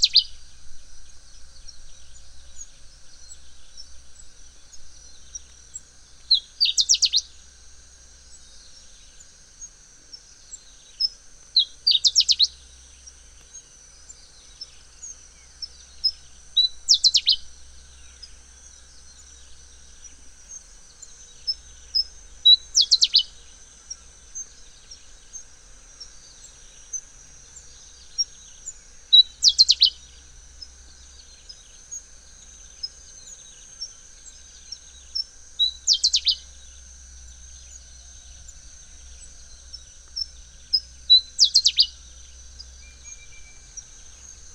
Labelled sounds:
Pale-footed Bush Warbler (Urosphena pallidipes)
- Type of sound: song